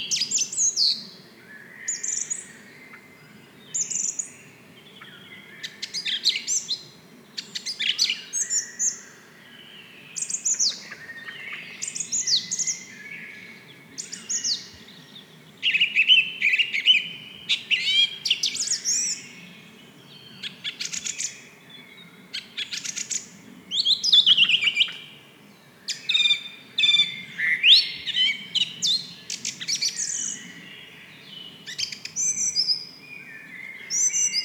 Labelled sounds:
Song Thrush (Turdus philomelos)
- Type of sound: song